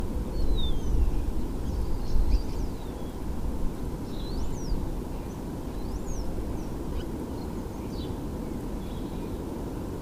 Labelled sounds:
Common Starling (Sturnus vulgaris)
- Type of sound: call
- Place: Roosendaal, Roosendaal, Noord-Brabant, Netherlands
- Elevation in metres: 10
- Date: 2020-10-10 10:00
- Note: De opname is niet aangepast. De biotoop is een boomrijke woonwijk in stad